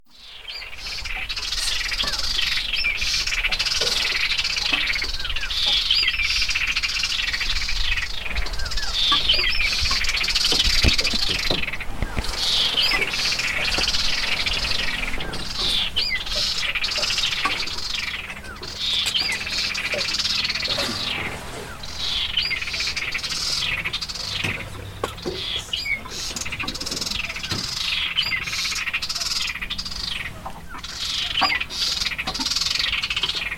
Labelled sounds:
Apolinar's Wren (Cistothorus apolinari)
- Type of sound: song
- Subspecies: apolinari
- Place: Vereda La Puerta, Tota, Lago de Tota (5.506, -72.963) - Tota, Boyaca, Colombia
- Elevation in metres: 3015
- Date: 2020-03-14 08:30